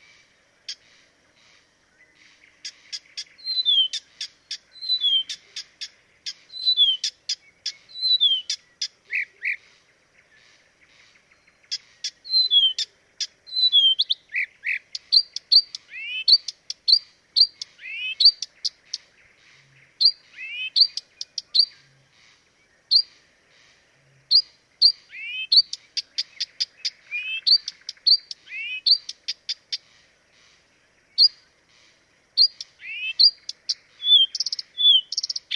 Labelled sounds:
Blyth's Reed Warbler (Acrocephalus dumetorum)
- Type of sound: song